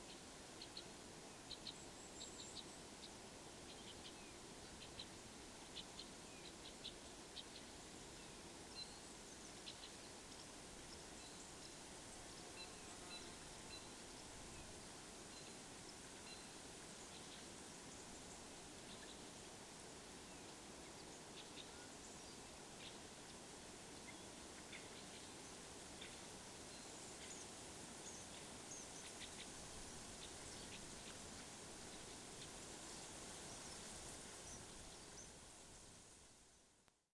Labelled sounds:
Two-barred Crossbill (Loxia leucoptera)